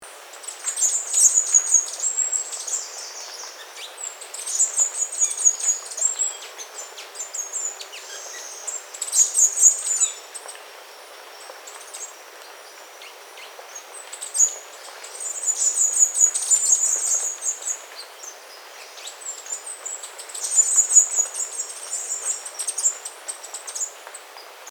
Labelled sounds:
Indigo Flowerpiercer (Diglossa indigotica)
- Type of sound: song
- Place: Cristal, Esmeraldas, Ecuador
- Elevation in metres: 1650
- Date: 2008-01-19 10:45
- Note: songs from two birds near eye-level at close range